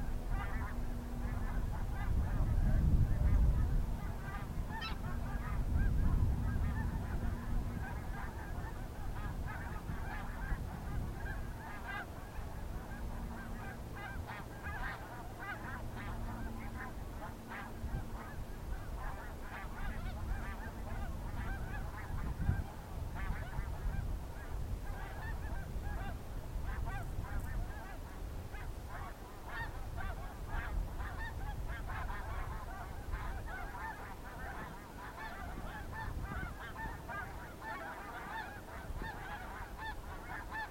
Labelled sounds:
Snow Goose (Anser caerulescens)
- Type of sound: flight call